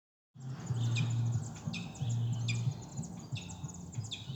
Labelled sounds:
Peregrine Falcon (Falco peregrinus)
- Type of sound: song
- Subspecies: tundrius
- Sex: male
- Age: adult
- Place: Puerto Iguazú, Iguazú, Misiones, Argentina
- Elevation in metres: 170
- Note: Macho de Tundrius vocalizando en lo alto de una antena en el ejido urbano